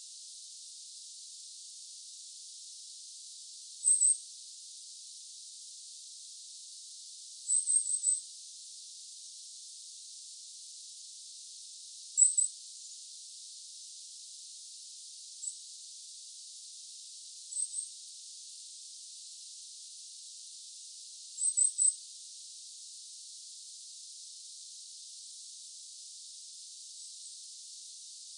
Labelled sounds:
Goldcrest (Regulus regulus)
- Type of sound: call